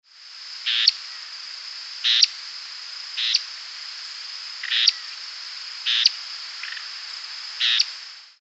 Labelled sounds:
Dusky-tailed Antbird (Drymophila malura)
- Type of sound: call
- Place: PN San Rafael, Paraguay
- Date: 2001-06-04